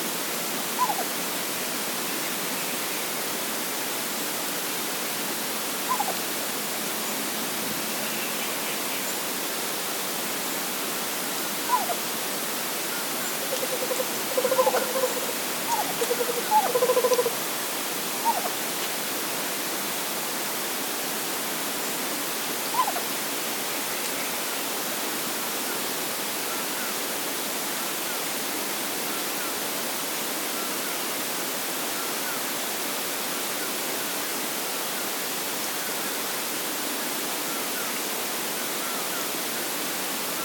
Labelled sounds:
Western Screech Owl (Megascops kennicottii)
- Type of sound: call